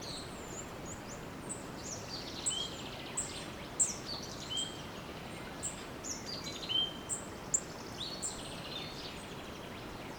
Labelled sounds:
Hawfinch (Coccothraustes coccothraustes)
- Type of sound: call